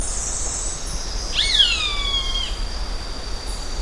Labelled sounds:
Roadside Hawk (Rupornis magnirostris)
- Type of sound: song
- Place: Milpe, Pichincha, Ecuador
- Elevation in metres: 1000
- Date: 2012-03-18